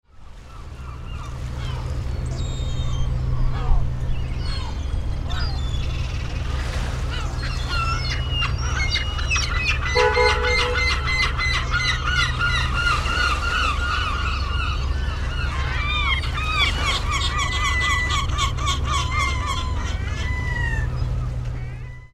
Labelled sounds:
European Herring Gull (Larus argentatus)
- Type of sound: begging call, call, flight call
- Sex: female, male
- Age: juvenile
- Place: Folkestone Harbour Kent, South Coast UK, United Kingdom
- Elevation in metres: 10
- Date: 2008-01-15 11:30
- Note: A short 22" recording of the many herring gulls on Folkestone Harbour, plus boat horn